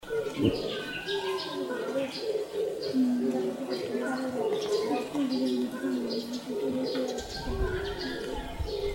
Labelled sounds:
Oriental Turtle Dove (Streptopelia orientalis)
- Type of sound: song
- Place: Wuyuan county, Shangrao, Jiangxi, China
- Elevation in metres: 80
- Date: 2021-06-18 14:00